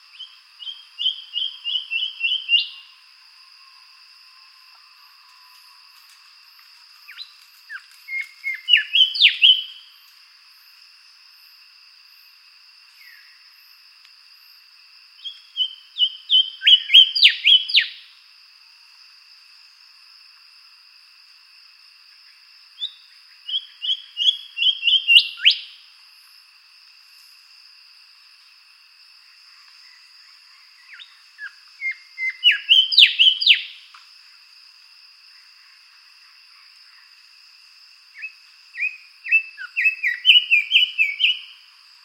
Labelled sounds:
Vogelkop Whistler (Pachycephala meyeri)
- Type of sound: song
- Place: nr German Camp, Syoubri, Arfak Mountains, Indonesia
- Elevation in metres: 1700
- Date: 2017-09-14 14:30